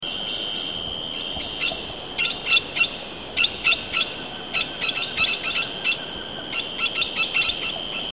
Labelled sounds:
Dusky Parrot (Pionus fuscus)
- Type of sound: flight call
- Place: Mana, French Guiana
- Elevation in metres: 8
- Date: 2005-11-19